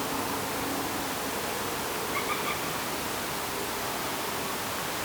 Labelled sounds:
Common Moorhen (Gallinula chloropus)
- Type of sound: flight call
- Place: Santa Maria, Mato Santo Espírito(near Tavira), Tavira, Faro, Portugal
- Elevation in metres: 30
- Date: 2019-09-12 00:59